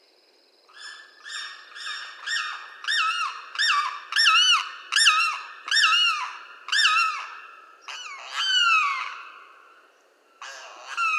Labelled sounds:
Limpkin (Aramus guarauna)
- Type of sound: call
- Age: adult
- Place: Atchafalaya National Wildlife Refuge, Iberville Parish, Louisiana, United States
- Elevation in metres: 13
- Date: 2022-03-28 18:29
- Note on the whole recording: I was recording Gallinule when a Limpkin flew in across the marshy area of the swamp and began wailing and clacking loudly. While I couldn't see the bird, the call is unmistakable. Recording method was parabolic, lightly edited to remove bumps from my shaking hand. It's possible there are two b birds. Towards the end there seems to be some very brief overlap with another bird. Recording location was at the end of the Henderson Audubon Nature Trail in the Atchafalaya National Wildlife Refuge. I was pointing away from the highway and recording with a high-pass filter, so there in minimal vehicle noise pollution. Being winter, the hardwood Cypress were still bare, letting the wail echo beautifully across the shallow open water